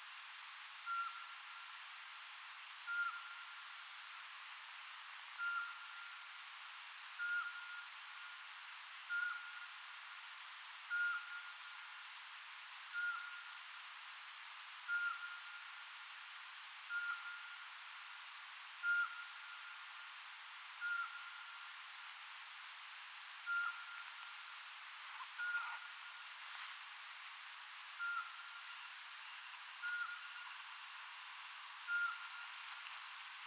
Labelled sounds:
Eurasian Pygmy Owl (Glaucidium passerinum)
- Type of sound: song